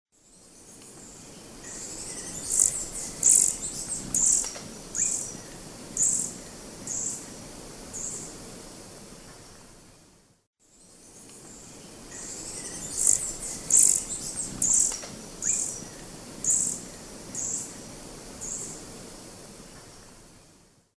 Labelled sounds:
Velvet-purple Coronet (Boissonneaua jardini)
- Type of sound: call
- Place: Esmeraldas: San Vicente Alto, Cordillera de Lachas, Cotacachi-Cayapas Ecological Reserve, Ecuador
- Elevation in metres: 1750